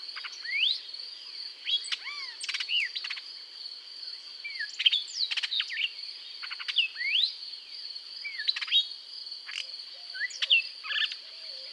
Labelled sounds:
Hooded Oriole (Icterus cucullatus)